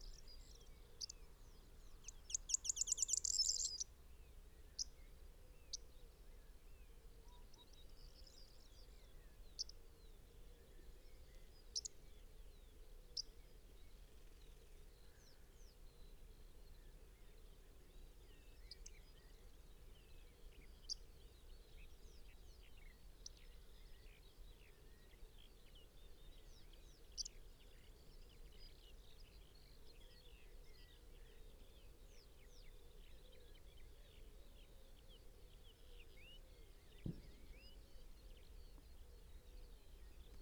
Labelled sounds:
Corn Bunting (Emberiza calandra)
- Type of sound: song